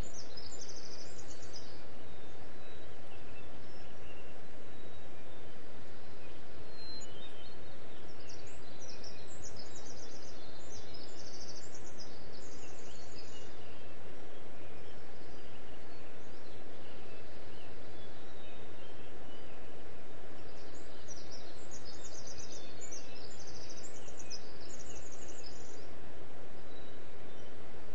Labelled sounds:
Pacific Wren (Troglodytes pacificus)
- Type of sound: song